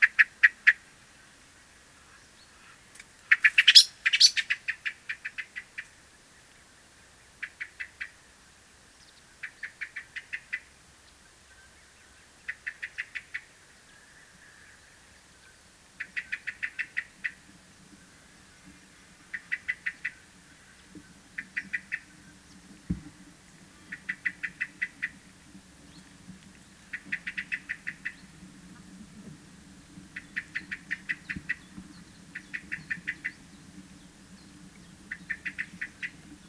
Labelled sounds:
Common Blackbird (Turdus merula)
- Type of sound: call